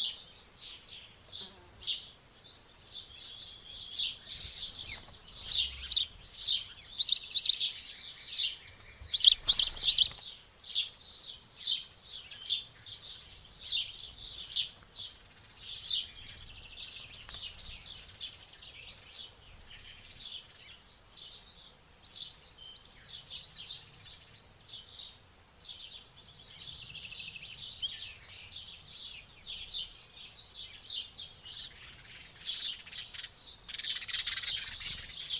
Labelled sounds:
House Sparrow (Passer domesticus)